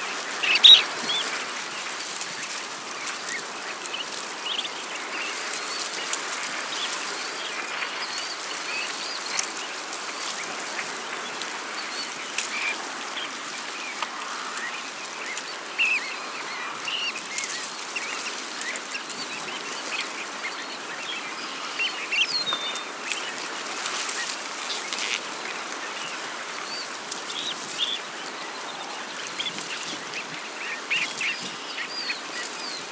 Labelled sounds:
Dunlin (Calidris alpina)
- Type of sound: call